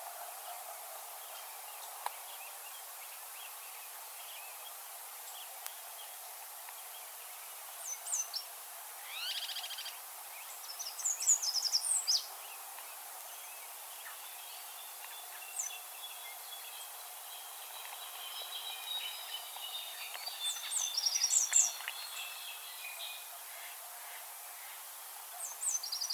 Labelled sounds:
Red Warbler (Cardellina rubra)